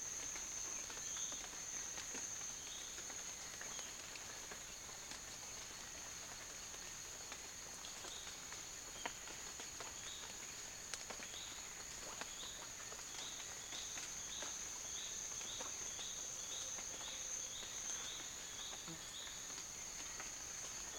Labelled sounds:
Salvin's Curassow (Mitu salvini)
- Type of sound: call